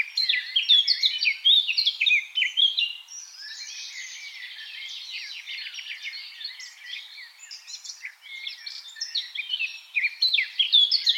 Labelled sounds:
Eurasian Blackcap (Sylvia atricapilla)
- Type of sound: song